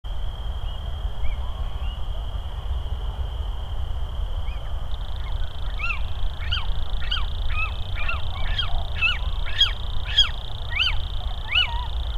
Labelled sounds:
Little Owl (Athene noctua)
- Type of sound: call
- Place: espartinas, sevilla, andalucía, Spain
- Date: 2017-03-14